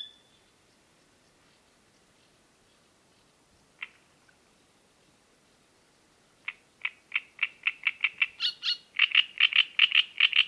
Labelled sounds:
Great Reed Warbler (Acrocephalus arundinaceus)
- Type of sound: song